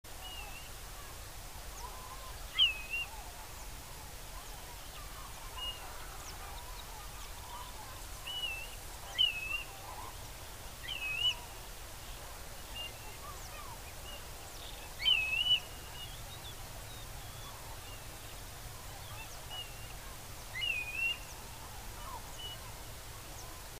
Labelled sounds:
Grey Plover (Pluvialis squatarola)
- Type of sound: call
- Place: salinas de bonanza, sanlúcar de barrameda, cádiz, andalucía, Spain
- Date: 2016-06-18
- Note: Grabado en una pequeña charca que se encuentra en una pradera de almajos